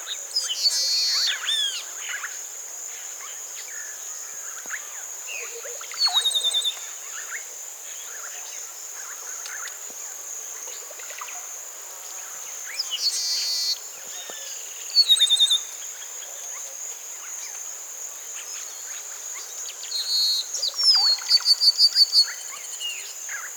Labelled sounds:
Yellow-hooded Blackbird (Chrysomus icterocephalus)
- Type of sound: song